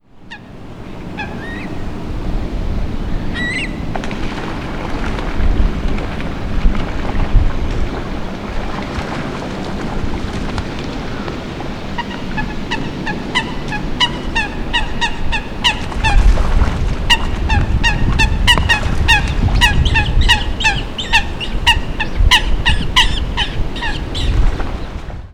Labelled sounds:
Eurasian Coot (Fulica atra)
- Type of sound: alarm call, call
- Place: Amsterdam, Amsterdam, Noord-Holland, Netherlands
- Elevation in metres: 10
- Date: 2017-07-18 08:00